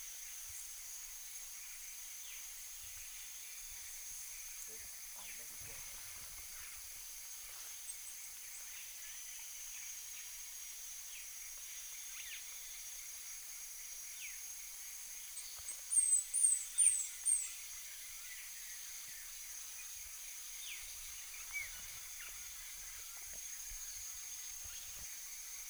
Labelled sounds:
Grauer's Broadbill (Pseudocalyptomena graueri)